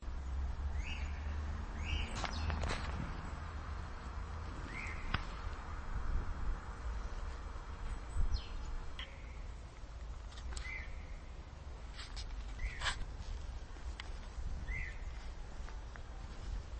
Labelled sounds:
Cockatiel (Nymphicus hollandicus)
- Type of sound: call
- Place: Gmina Kęty (near Kęty), Powiat oświęcimski, Małopolskie, Poland
- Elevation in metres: 280
- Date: 2022-02-10 15:25
- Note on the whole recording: Captive bird, living in a cage on the balcony. I heard this voice few times but I did not know which species it was, I supposed N.hollandicus so I played the playback. Bird replied to it and started intensively calling